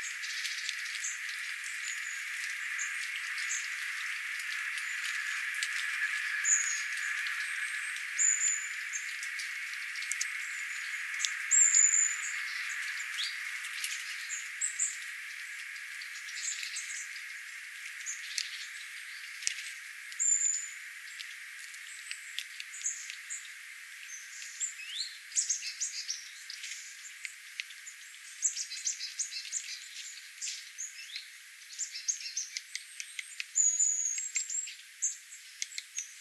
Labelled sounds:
Long-tailed Tit (Aegithalos caudatus)